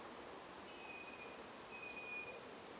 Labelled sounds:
Whistling Heron (Syrigma sibilatrix)
- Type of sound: flight call
- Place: Jaboticabal, São Paulo, Brazil
- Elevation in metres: 600
- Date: 2022-08-21 09:48